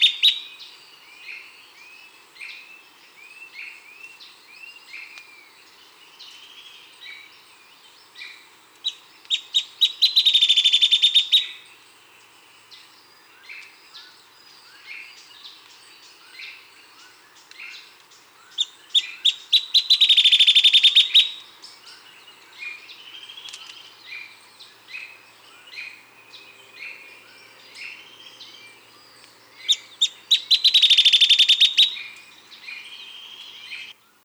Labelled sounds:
Lesser Woodcreeper (Xiphorhynchus fuscus)
- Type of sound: song